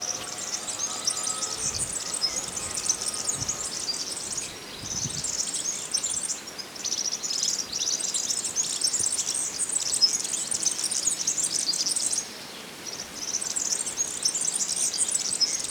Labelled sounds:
European Serin (Serinus serinus)
- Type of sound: song
- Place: Luz de Tavira (near Santa Luzia), Tavira, Faro, Portugal
- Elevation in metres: 10
- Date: 2019-03-07 17:24